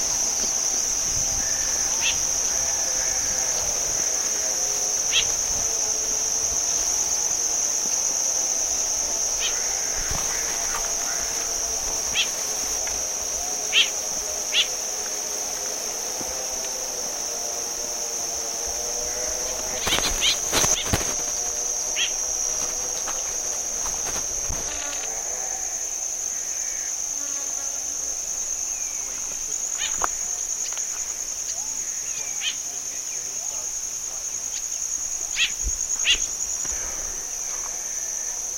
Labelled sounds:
White-breasted Woodswallow (Artamus leucorynchus)
- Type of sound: call